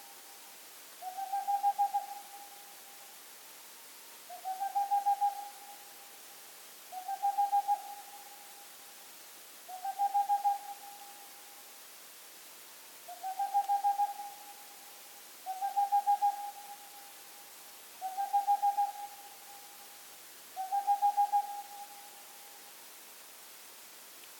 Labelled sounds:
Boreal Owl (Aegolius funereus)
- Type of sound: song